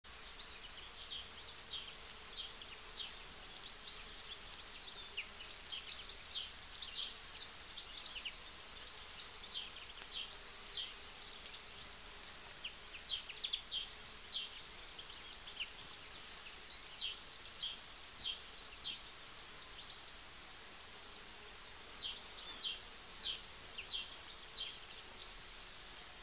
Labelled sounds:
European Greenfinch (Chloris chloris)
- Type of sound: call
- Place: arroyo algarbe, hinojos, huelva, andalucía, Spain
- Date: 2016-01-26
- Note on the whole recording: Songscape de verderón, un grupo que baja a beber al arroyo. Grabado en un arroyo bordeado de zarzas y algunos álamos que actúa de linde entre un trigal y un olivar